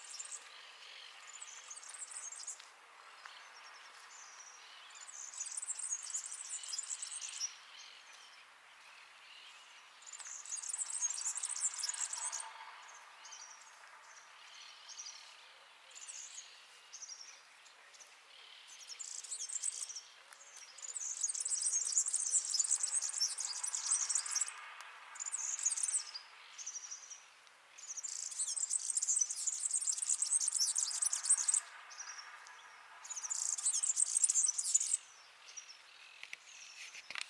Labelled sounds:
European Serin (Serinus serinus)
- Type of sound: song